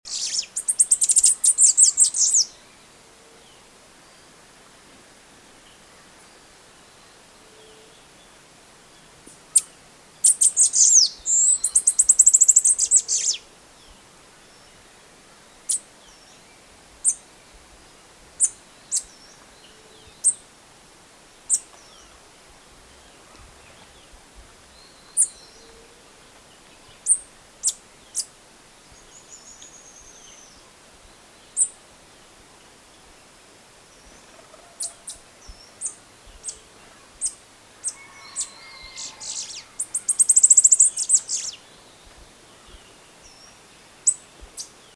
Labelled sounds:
Bananaquit (Coereba flaveola)
- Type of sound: canto
- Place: Reservas legais/Brandão, Cuite-PB, Paraíba, Brazil
- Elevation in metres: 450
- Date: 2014-05-01 06:00